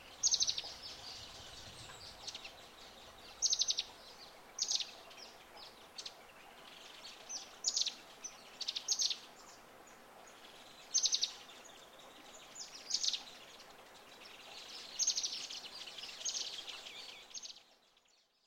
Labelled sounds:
Reunion Olive White-eye (Zosterops olivaceus)
- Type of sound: call
- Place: La Roche Ecrite Nature Reserve, Réunion, France
- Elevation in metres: 1500
- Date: 2019-03-09 13:00